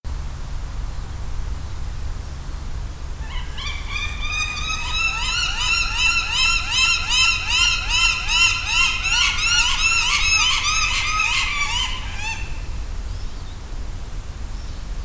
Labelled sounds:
Northern Goshawk (Accipiter gentilis)
- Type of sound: duet
- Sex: female, male
- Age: adult
- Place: Norfolk, England, United Kingdom
- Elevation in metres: 0
- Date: 2021-03-09 13:30
- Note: Recorder left for 24 hours hidden in undergrowth with tie-clip mic attached to plant stem to avoid disturbance. Part of a series of clips from the same day